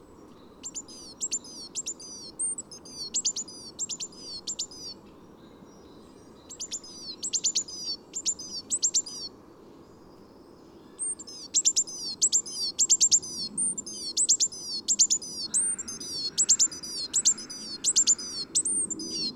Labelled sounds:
Great Tit (Parus major)
- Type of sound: song, ultra cristalized song
- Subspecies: major
- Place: Oberholz, Leipzig, Sachsen, Germany
- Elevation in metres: 160
- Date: 2017-02-05 10:00
- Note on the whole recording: male singing in the presence of a female